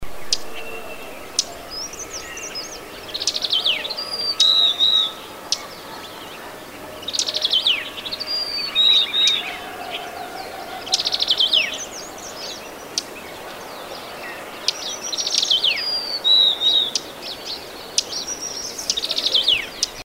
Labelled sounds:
Streaked Laughingthrush (Trochalopteron lineatum)
- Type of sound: song
- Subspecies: lineatum
- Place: Forest below Pine Crest Resort, Bhimtal, Uttarakhand, India
- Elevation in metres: 1300
- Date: 2011-03-01
- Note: A pair singing from a line of brush next to some fields